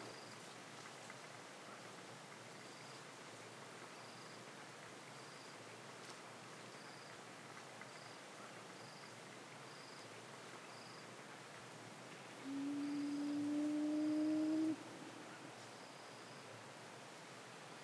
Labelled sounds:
Rufous-vented Ground Cuckoo (Neomorphus geoffroyi)
- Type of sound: song